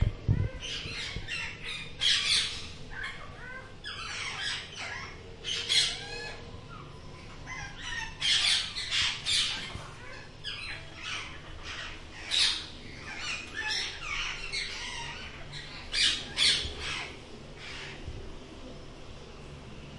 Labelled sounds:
Rose-ringed Parakeet (Psittacula krameri)
- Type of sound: song
- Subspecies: manillensis
- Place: Pune, Pune, Maharashtra, India
- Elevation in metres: 600
- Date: 2018-07-29 08:10